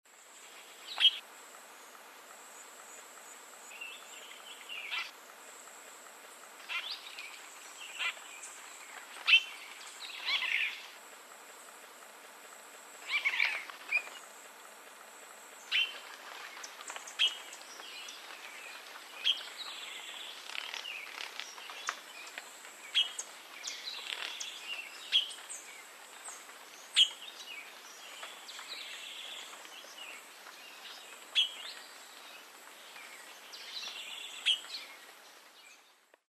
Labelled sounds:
Black-cowled Oriole (Icterus prosthemelas)
- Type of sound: call
- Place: Las Delicias, Nicaragua
- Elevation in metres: 0